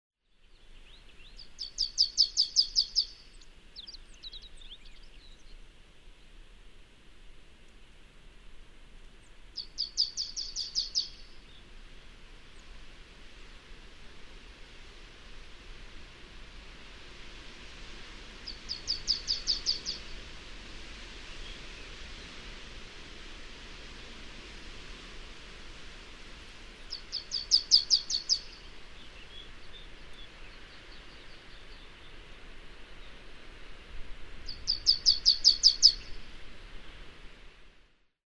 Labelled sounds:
White-capped Bunting (Emberiza stewarti)
- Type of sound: song
- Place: Kokpek Canyon, Kazakhstan
- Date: 2023-05-18 14:00